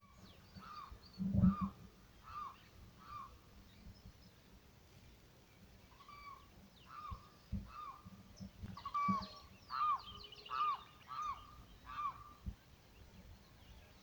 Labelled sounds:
Limpkin (Aramus guarauna)
- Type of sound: song
- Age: adult
- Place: Federal Department, Entre Rios, Argentina
- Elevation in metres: 60
- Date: 2019-10-05 07:00